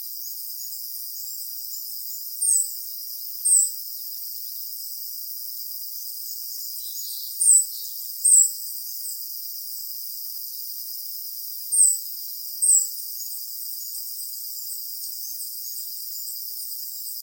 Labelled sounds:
Rufous-tailed Hummingbird (Amazilia tzacatl)
- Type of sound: song
- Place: Colombia Reserva Natural La Montaña del Ocaso, Quimbaya, Quindío, Colombia
- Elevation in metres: 1000
- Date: 2007-03-17 08:00